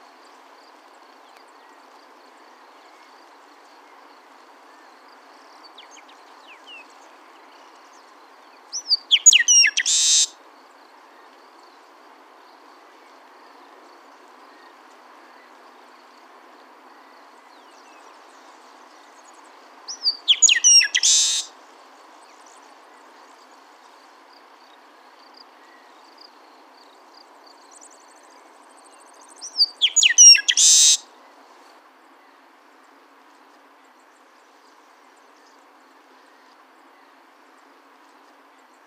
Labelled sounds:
Peruvian Meadowlark (Leistes bellicosus)
- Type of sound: song